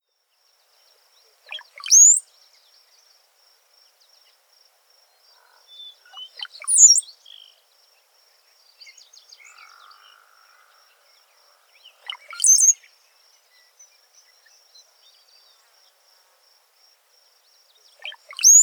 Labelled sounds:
Brown-headed Cowbird (Molothrus ater)
- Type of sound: Song
- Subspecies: artemisiae
- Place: Newton Reservoir, Newton, Cache County, United States
- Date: 2011-06-23 19:54
- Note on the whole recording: Natural intervals. Video available